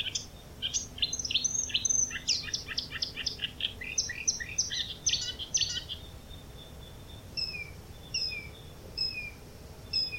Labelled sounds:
Marsh Warbler (Acrocephalus palustris)
- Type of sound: song